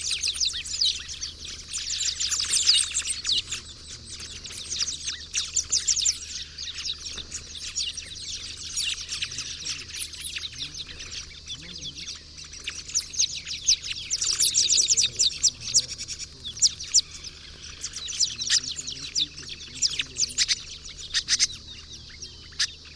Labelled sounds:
Sakalava Weaver (Ploceus sakalava)